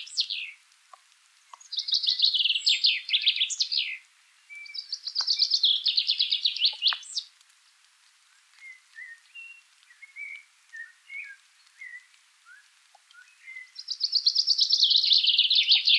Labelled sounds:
Common Chaffinch (Fringilla coelebs)